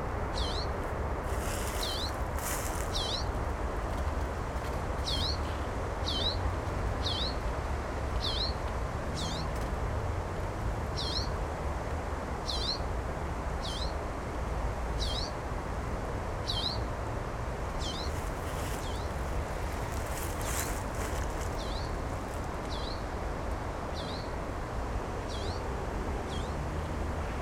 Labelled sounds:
Common Rosefinch (Carpodacus erythrinus)
- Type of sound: begging call